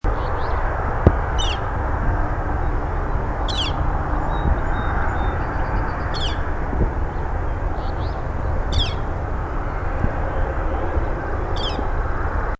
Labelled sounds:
Northern Flicker (Colaptes auratus)
- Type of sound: call
- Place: Wood Buffalo (near Fort McMurray), Division No. 16, Alberta, Canada
- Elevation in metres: 260
- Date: 2015-06-05 06:00
- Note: at seconds 1, 3, 6, 9 ,11 the main gull like sound?